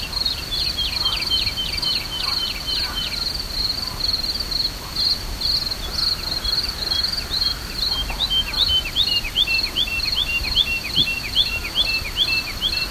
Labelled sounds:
Woodlark (Lullula arborea)
- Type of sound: song